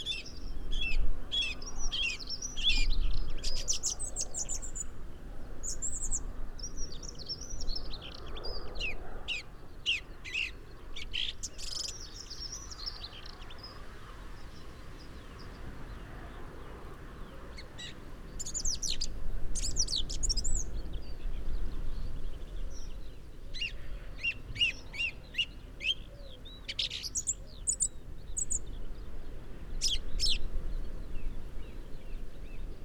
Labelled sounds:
Song Thrush (Turdus philomelos)
- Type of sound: song